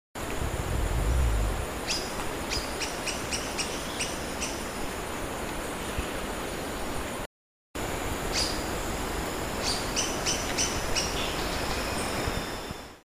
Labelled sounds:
Olive-green Tyrannulet (Phylloscartes virescens)
- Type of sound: song
- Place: camp Aya, Trinité Nature Reserve, French Guiana
- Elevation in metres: 120
- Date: 2009-10-22 08:10